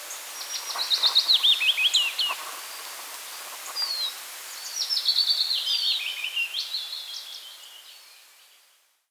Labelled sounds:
Rustic Bunting (Emberiza rustica)
- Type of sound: flight call
- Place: Neittävä, Vaala, Kainuu, Finland
- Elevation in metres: 130
- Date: 2022-07-05 06:54